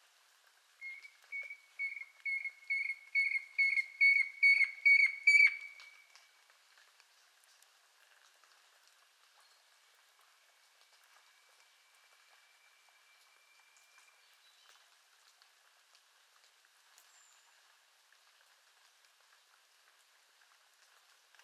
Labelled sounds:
Eared Quetzal (Euptilotis neoxenus)
- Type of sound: song